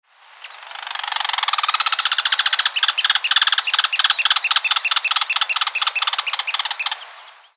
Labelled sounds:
Curve-billed Reedhaunter (Limnornis curvirostris)
- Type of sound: song
- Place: Otamendi, Campana, Buenos Aires, Argentina
- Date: 2001-11-21